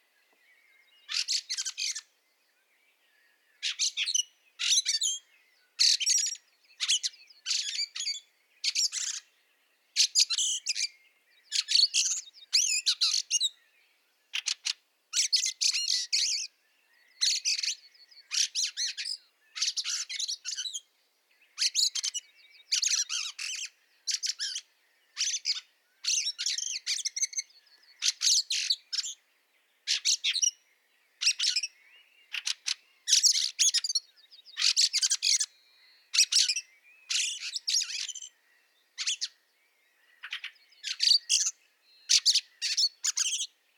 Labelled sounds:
Fieldfare (Turdus pilaris)
- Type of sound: song
- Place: Dalbyviken, Uppland, Sweden
- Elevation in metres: 0
- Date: 2017-06-06 02:25
- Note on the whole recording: Intense singing from a bird on a pole in a field. Sang like this for at least 15 minutes continously